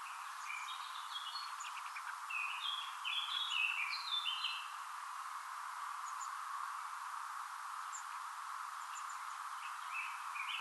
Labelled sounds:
Eurasian Blackcap (Sylvia atricapilla)
- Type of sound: song